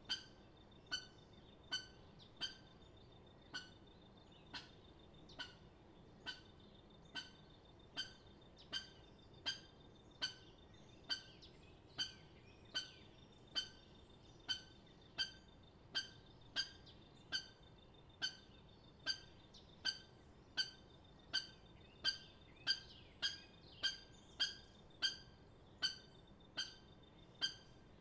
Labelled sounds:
Slaty-breasted Wood Rail (Aramides saracura)
- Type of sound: call